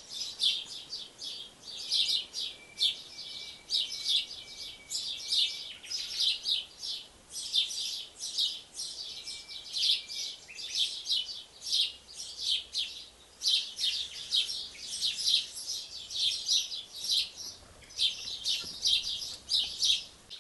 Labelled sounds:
House Sparrow (Passer domesticus)